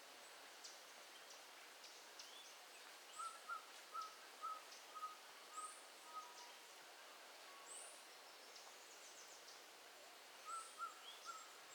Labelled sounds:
Subtropical Pygmy Owl (Glaucidium parkeri)
- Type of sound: song